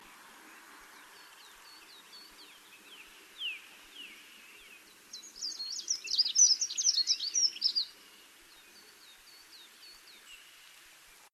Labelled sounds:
Dunnock (Prunella modularis)
- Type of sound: song
- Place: massif de la Chartreuse, France
- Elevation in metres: 1000
- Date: 2011-04-14 08:15